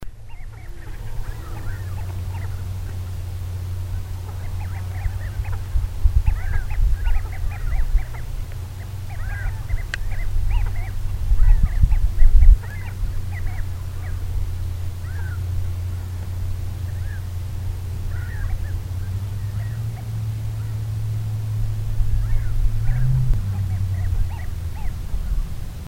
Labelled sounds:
Lesser Scaup (Aythya affinis)
- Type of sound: song
- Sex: male
- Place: Lake Frances, Pondera County, Montana, United States
- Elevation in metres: 1200
- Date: 2015-04-09 11:05